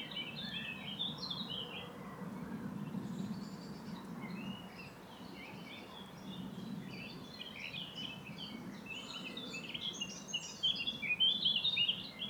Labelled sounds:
Eurasian Blackcap (Sylvia atricapilla)